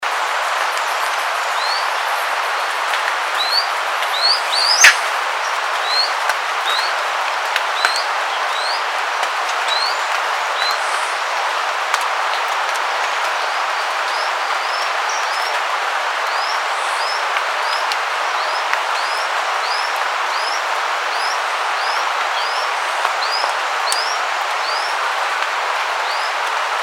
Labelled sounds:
Sickle-winged Guan (Chamaepetes goudotii)
- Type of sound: alarm notes
- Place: Paz de las Aves, Pichincha, Ecuador
- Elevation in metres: 1900
- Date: 2010-02-12 06:20
- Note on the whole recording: Alarm notes from six individuals (both popping squeaks and whistled notes) in humid subtropical forest